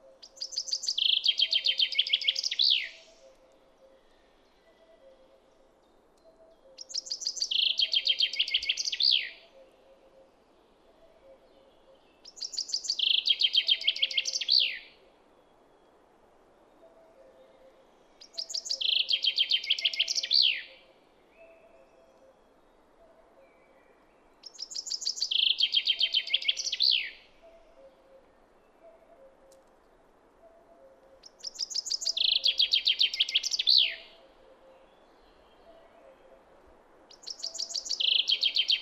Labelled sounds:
Common Chaffinch (Fringilla coelebs)
- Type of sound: song